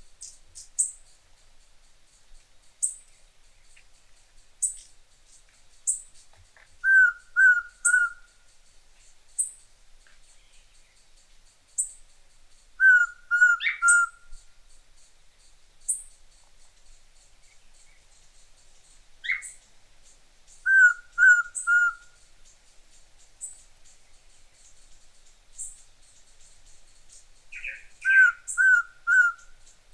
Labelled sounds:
East Brazilian Pygmy Owl (Glaucidium minutissimum)
- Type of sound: song